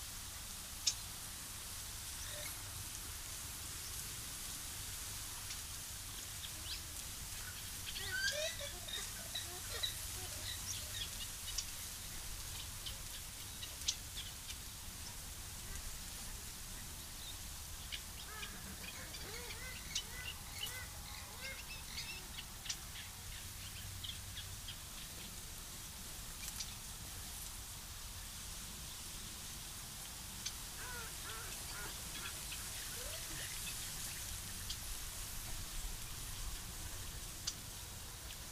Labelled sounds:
African Reed Warbler (Acrocephalus baeticatus)